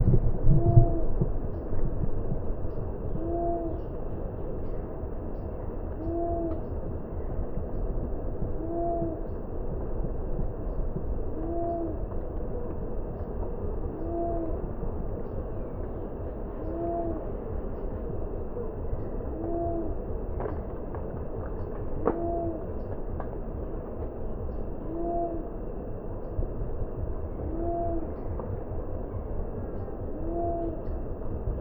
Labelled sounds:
Grey-headed Dove (Leptotila plumbeiceps)
- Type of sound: song
- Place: Reserva la Florida, Tapijulapa, Tacotalpa, Tabasco, Mexico
- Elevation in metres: 70
- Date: 2024-04-07 10:45